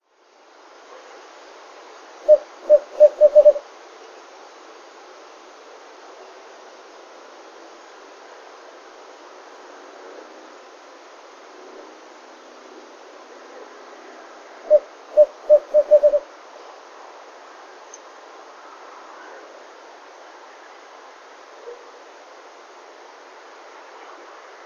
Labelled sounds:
Western Screech Owl (Megascops kennicottii)
- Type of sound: song
- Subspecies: bendirei
- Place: United States Logan, Cache County, Utah, United States
- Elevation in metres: 1400
- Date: 2011-06-07 22:57